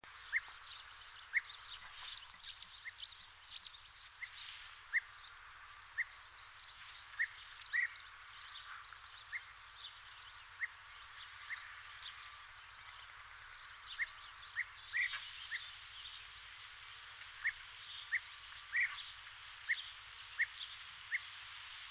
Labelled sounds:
European Bee-eater (Merops apiaster)
- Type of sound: flight call
- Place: Gmina Rząśnik (near Wincentowo), Wyszków County, Masovian Voivodeship, Poland
- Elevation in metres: 100
- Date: 2014-06-07 17:00